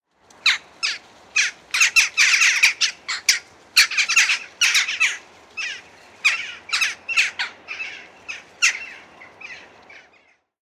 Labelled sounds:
Western Jackdaw (Coloeus monedula)
- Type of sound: call
- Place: Umeå stad, Västerbottens län, Sweden
- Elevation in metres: 10
- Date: 2020-11-06 12:00